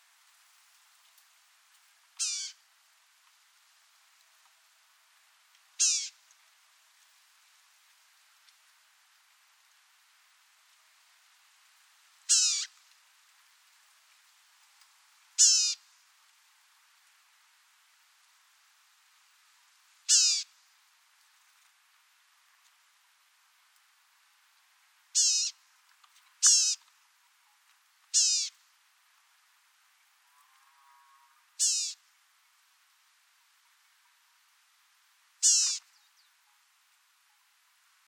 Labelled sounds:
Blue-grey Gnatcatcher (Polioptila caerulea)